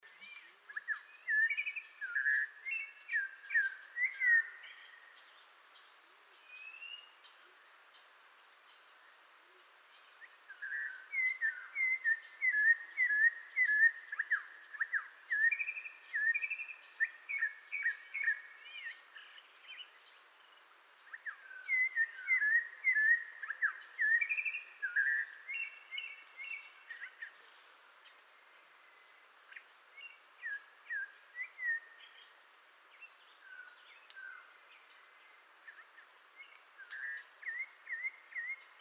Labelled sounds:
Clay-colored Thrush (Turdus grayi)
- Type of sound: song
- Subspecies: linnaei
- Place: Campamento El Triunfo, Chiapas, Mexico
- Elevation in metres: 1900
- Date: 2015-03-25 15:39